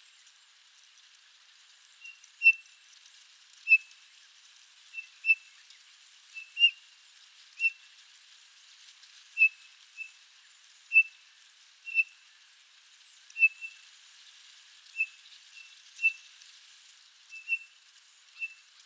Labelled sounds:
Townsend's Solitaire (Myadestes townsendi)
- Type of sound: call